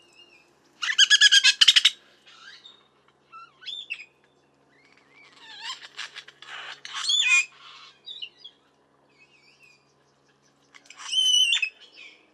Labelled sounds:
Great-tailed Grackle (Quiscalus mexicanus)